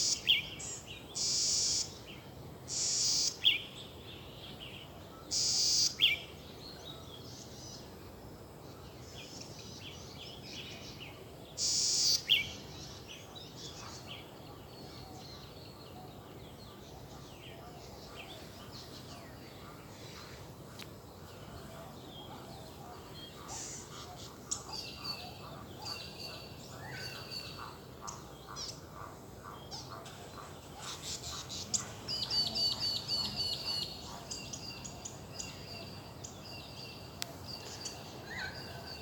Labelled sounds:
Golden-headed Cisticola (Cisticola exilis)
- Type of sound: song